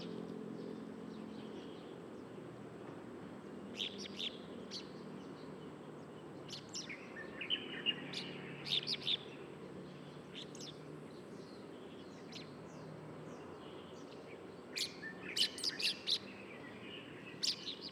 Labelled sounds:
Black Bulbul (Hypsipetes leucocephalus)
- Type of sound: song